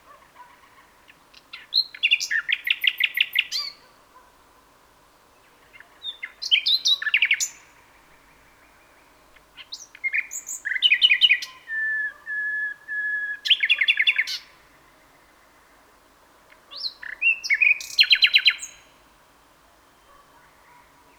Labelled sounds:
Common Nightingale (Luscinia megarhynchos)
- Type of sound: song